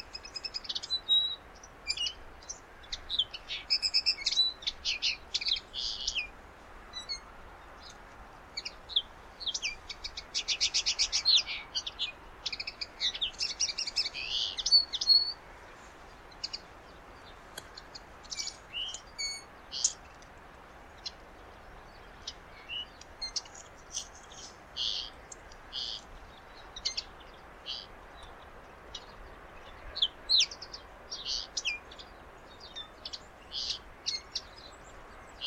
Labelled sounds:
Common Linnet (Linaria cannabina)
- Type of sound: song